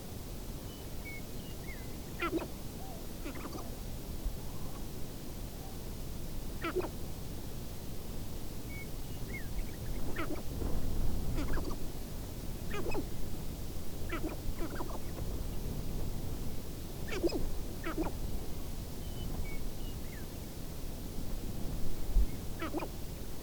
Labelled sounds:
Sharp-tailed Grouse (Tympanuchus phasianellus)